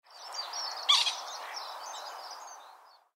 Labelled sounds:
Common Moorhen (Gallinula chloropus)
- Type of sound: Call
- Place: Buytenpark dgp, Zoetermeer, ZH, Netherlands
- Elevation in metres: -5
- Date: 2012-03-23 08:50
- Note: The only call in 15 minutes of recording. [52.076, 4.456]